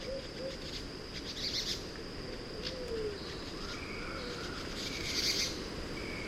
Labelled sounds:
White-tailed Monarch (Symposiachrus leucurus)
- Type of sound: call
- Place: Kei Besar, Kabupaten Maluku Tenggara, Maluku, Indonesia
- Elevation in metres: 360
- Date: 2017-08-16 06:30